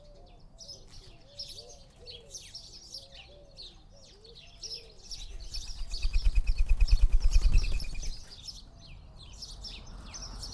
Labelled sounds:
Eurasian Collared Dove (Streptopelia decaocto)
- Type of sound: call, flight call, song
- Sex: female, male
- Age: adult
- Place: Ryedale District, (near Helperthorpe), North Yorkshire, England, United Kingdom
- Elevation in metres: 80
- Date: 2021-02-12 7:38
- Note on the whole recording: Collared dove call ... dpa 4060s to clipped to twigs to Zoom H5 ... taken from extended recording ... background noise ... recorded close to nest site